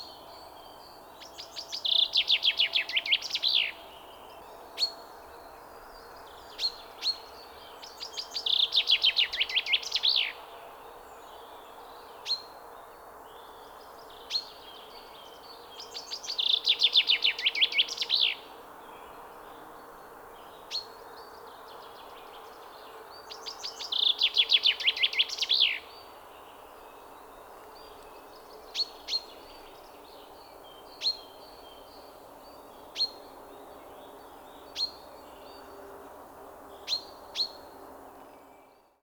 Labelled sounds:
Common Chaffinch (Fringilla coelebs)